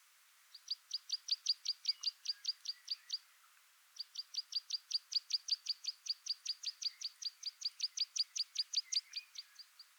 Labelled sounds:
Water Pipit (Anthus spinoletta)
- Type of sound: song
- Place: Wielka Rawka, Lesko County, Podkarpackie Voivodeship, Poland
- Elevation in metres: 1300
- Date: 2020-04-12 19:00